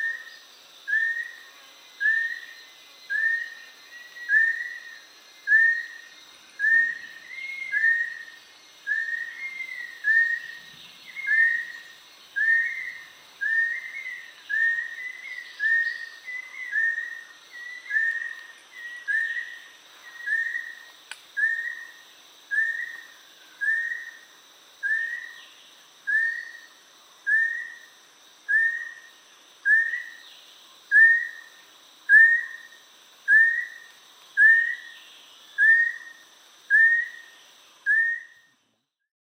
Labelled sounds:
Rufous-collared Kingfisher (Actenoides concretus)
- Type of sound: song